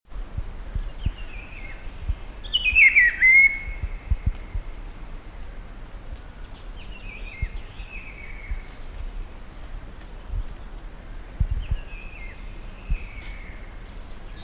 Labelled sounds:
Black-billed Peppershrike (Cyclarhis nigrirostris)